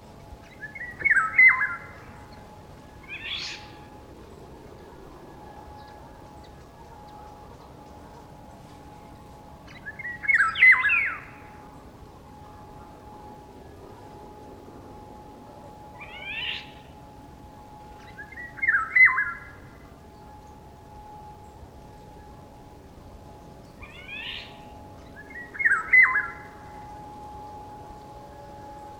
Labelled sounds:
Eurasian Golden Oriole (Oriolus oriolus)